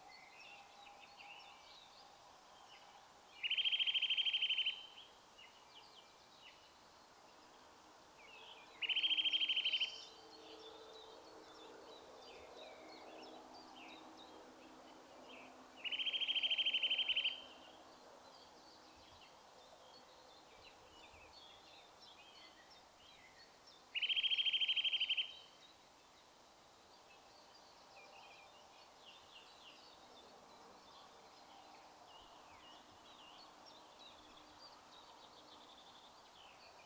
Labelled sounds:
Eurasian Nuthatch (Sitta europaea)